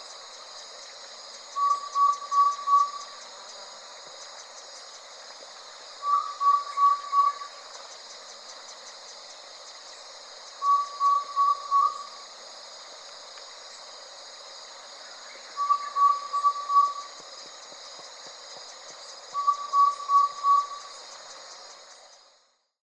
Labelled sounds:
White-spotted Flufftail (Sarothrura pulchra)